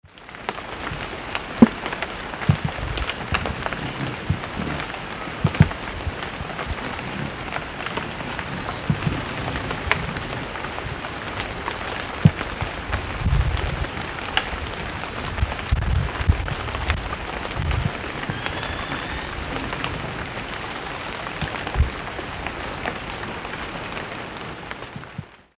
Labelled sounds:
Blue-and-black Tanager (Tangara vassorii)
- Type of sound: call
- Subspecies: vassorii
- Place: Carchi: Chilma, Ecuador
- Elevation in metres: 2390
- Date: 2002-04-05 13:30